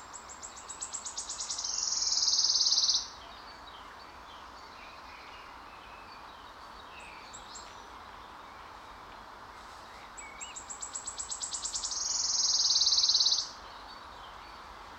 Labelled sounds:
Wood Warbler (Phylloscopus sibilatrix)
- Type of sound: song